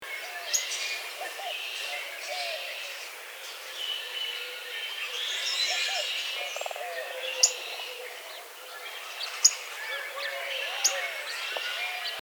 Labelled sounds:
Pyrrhuloxia (Cardinalis sinuatus)
- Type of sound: call
- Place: Animas Creek, Sierra Co., New Mexico, United States
- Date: 2008-02-24 18:50